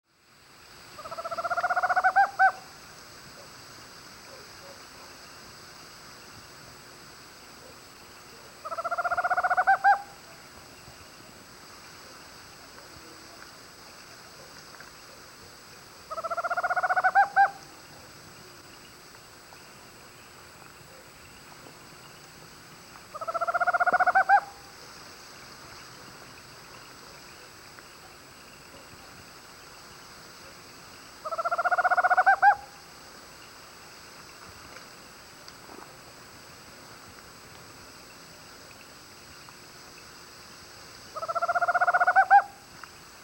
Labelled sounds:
Tropical Screech Owl (Megascops choliba)
- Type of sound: song
- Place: Reserva Biológica do Mato Grande - Arroio Grande, Rio Grande do Sul, Brazil
- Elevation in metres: 0
- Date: 2008-08-23 19:46